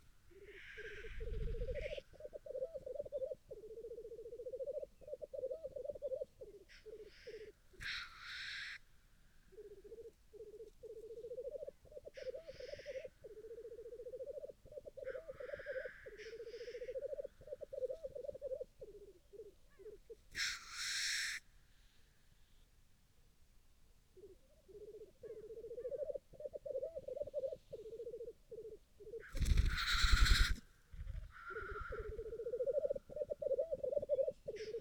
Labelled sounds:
Black Grouse (Lyrurus tetrix)